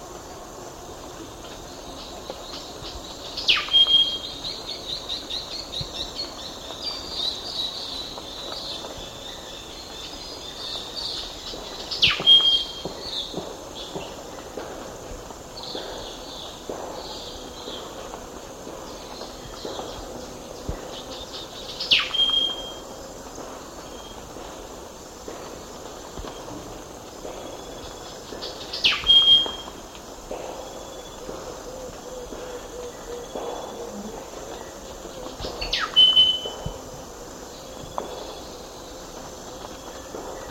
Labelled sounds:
White-bellied Thicket Fantail (Rhipidura leucothorax)
- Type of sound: song